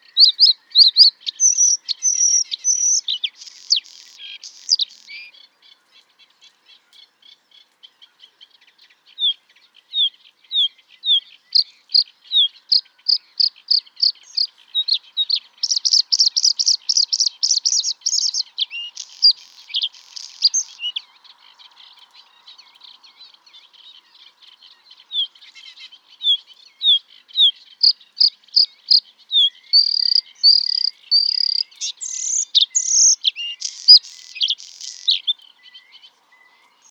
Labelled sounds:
Bluethroat (Luscinia svecica)
- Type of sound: song